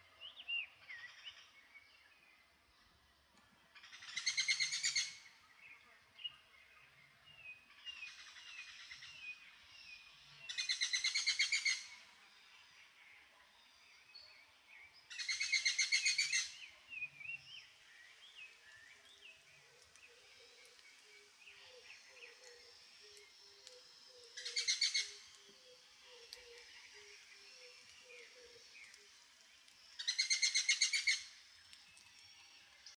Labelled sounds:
Chestnut-winged Cuckoo (Clamator coromandus)
- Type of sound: call